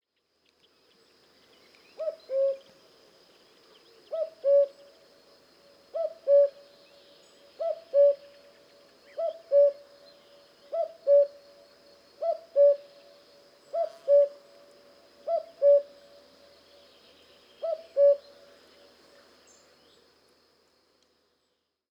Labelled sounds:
Common Cuckoo (Cuculus canorus)
- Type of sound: song
- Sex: male
- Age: adult
- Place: Tierras de Cantalejo y Santa María la Real de Nieva (near Villar de Sobrepeña), Segovia, Castilla y León, Spain
- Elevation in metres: 900
- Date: 2024-04-18 14:00
- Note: Cuckoo perched on a poplar branch